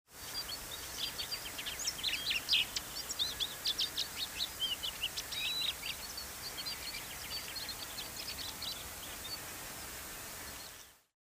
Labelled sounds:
Lawrence's Goldfinch (Spinus lawrencei)
- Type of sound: flight call, flight song
- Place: Las Bancas-Horsethief Road (near Alpine), San Diego County, California, United States
- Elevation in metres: 700
- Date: 2017-02-10 09:34
- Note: one or two sang and called as they were flying away when I walked by